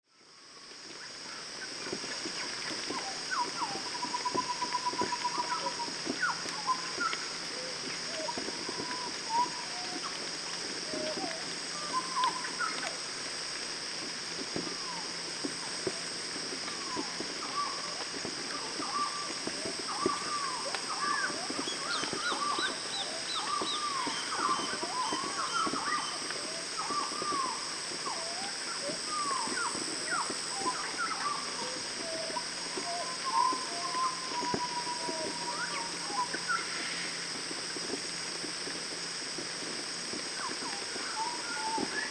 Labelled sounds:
Hooded Butcherbird (Cracticus cassicus)
- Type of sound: song
- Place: Waigeo, Raja Ampat Islands, West Papua, Indonesia
- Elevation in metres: 750
- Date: 2014-12-29 09:09